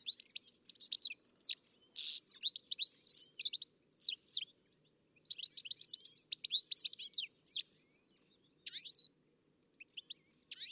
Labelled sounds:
European Goldfinch (Carduelis carduelis)
- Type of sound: song